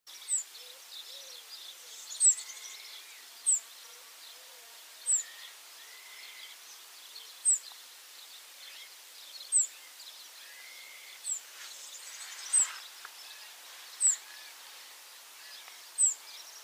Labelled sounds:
Rock Bunting (Emberiza cia)
- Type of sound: alarm call
- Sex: female
- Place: santuario de setefilla, lora del río, sevilla, andalucía, Spain
- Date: 2016-06-28
- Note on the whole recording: El hábitat consiste en un castillo en ruinas ubicado en una zona de cortados rocosos con matorral y arbolado mediterráneo